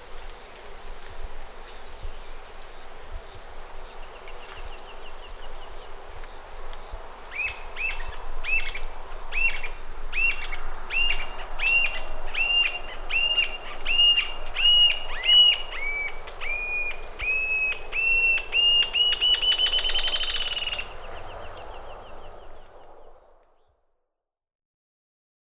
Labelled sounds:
Bluish-fronted Jacamar (Galbula cyanescens)
- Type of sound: song